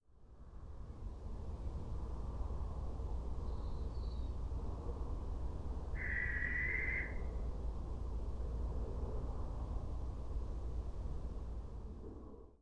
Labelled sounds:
Western Barn Owl (Tyto alba)
- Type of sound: call
- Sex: male
- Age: adult
- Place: Norwich, Norfolk, England, United Kingdom
- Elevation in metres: 10
- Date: 2021-04-07 01:00